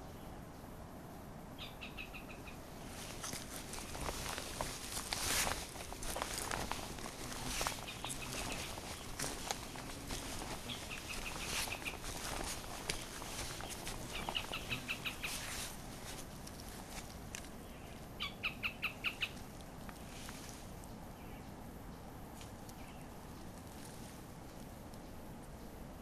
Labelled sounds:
Bolivian Tapaculo (Scytalopus bolivianus)
- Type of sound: Song